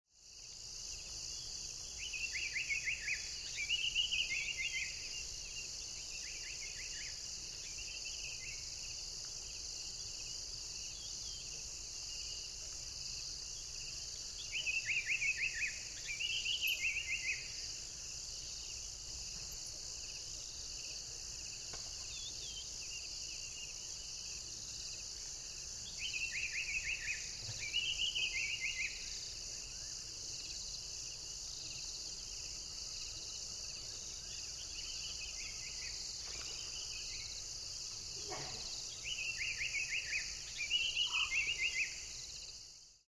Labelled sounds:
African Paradise Flycatcher (Terpsiphone viridis)
- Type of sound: song
- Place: Bochum, Central, Limpopo, South Africa
- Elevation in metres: 750
- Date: 2016-12-22 04:00
- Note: I'm positive this must be a pretty common bird and probably quite a boring challenge for the experts on this forum, to which I apologise! I simply do not know what it is and I've heard it often in my recordings of my most recent visit to South Africa. It only appears to call just before dawn / early morning